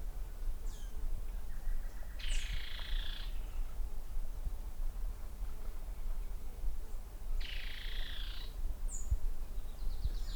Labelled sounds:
Grey-headed Antbird (Ampelornis griseiceps)
- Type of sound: song